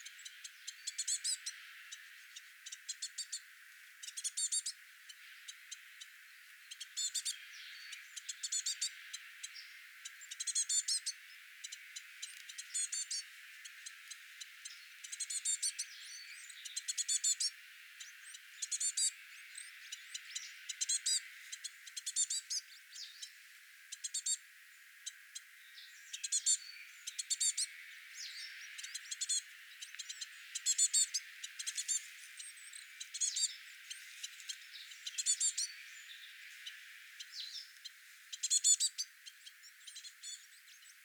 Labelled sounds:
Coal Tit (Periparus ater)
- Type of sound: call